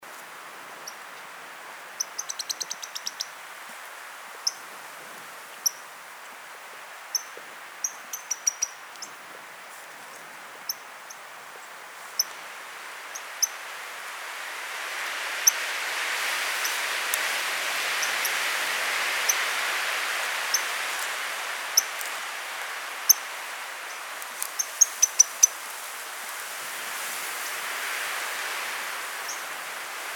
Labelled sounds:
Pyrrhuloxia (Cardinalis sinuatus)
- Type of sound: call
- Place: Edinburg, Hidalgo, Texas, United States
- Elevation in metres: 20
- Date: 2014-12-25 11:30
- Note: Natural (alarm?) calls from a pair (probably mostly from the male) about 1m up in grassy South Texas scrub habitat